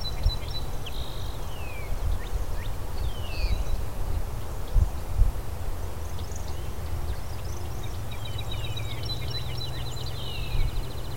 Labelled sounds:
Eastern Whip-poor-will (Antrostomus vociferus)
- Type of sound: song